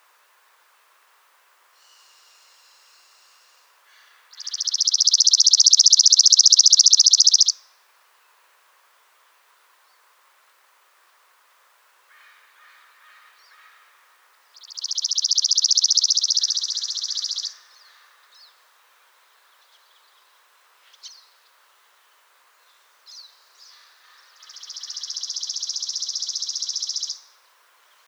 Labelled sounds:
Chipping Sparrow (Spizella passerina)
- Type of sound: song